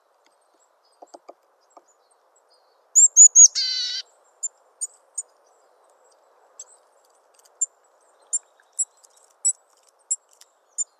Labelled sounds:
Willow Tit (Poecile montanus)
- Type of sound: call